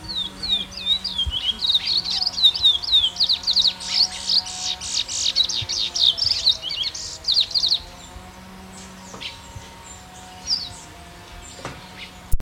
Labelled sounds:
Thick-billed Seed Finch (Sporophila funerea)
- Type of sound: song